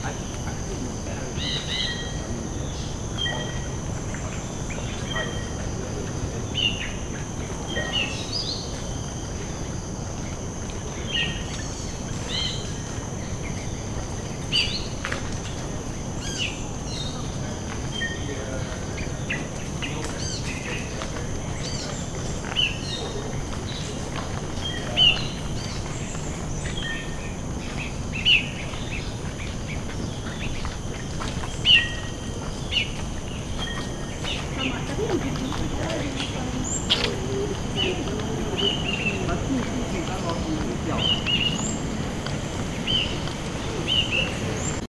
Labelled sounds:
Cinereous Bulbul (Hemixos cinereus)
- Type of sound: call